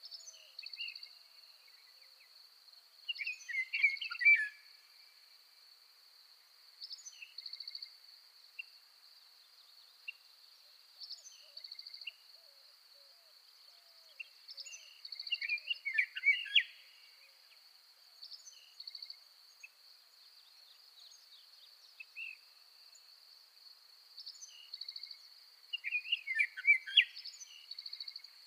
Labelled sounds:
Scott's Oriole (Icterus parisorum)
- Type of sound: song